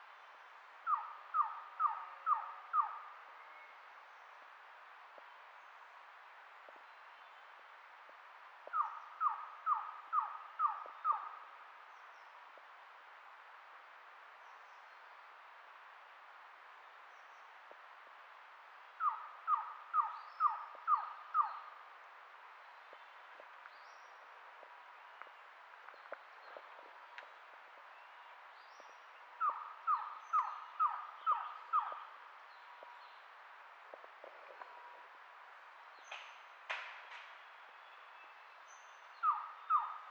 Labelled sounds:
Mountain Trogon (Trogon mexicanus)
- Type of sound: song
- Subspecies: clarus
- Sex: male
- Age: adult
- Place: Reserva de la Chara Pinta (Tufted Jay Preserve), Sinaloa, Mexico
- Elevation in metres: 2200
- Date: 2020-07-10 20:30